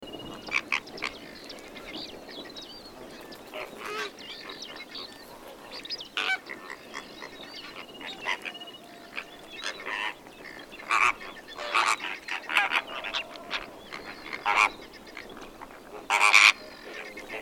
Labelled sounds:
Greater Flamingo (Phoenicopterus roseus)
- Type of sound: call
- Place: Arumeru, Arusha Region, Tanzania
- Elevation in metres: 1500
- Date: 2017-11-09 09:33